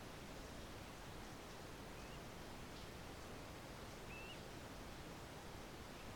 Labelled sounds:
Common Ringed Plover (Charadrius hiaticula)
- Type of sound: nocturnal flight call
- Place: Great Britain (near Wallington), Greater London, England, United Kingdom
- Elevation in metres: 80
- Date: 2020-05-04 03:19